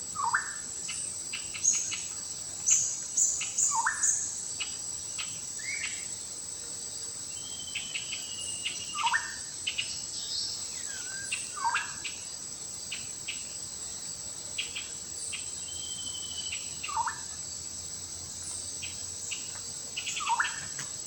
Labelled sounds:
Fasciated Antshrike (Cymbilaimus lineatus)